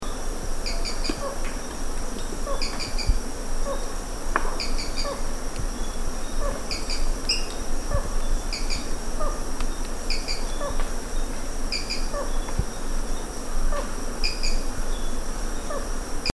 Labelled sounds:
Cryptic Forest Falcon (Micrastur mintoni)
- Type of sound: canto
- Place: Mutum - Transecto 06 - MD, Porto Velho-RO, Rondônia, Brazil
- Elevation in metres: 100
- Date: 2015-10-30 07:00